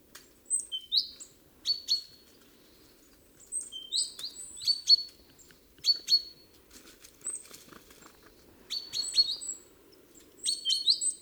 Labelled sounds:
Great Tit (Parus major)
- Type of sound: lekking/play